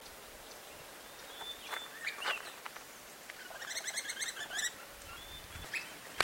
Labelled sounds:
Brown-crested Flycatcher (Myiarchus tyrannulus)
- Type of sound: flight call
- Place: Tamborapa, Cajamarca, Peru
- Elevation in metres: 500
- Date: 2014-08-27 10:00
- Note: First a call then a rattling call when two birds were chasing each other, then a call again. The pi-pi is Purple-throated Euphonia. Secondary habitat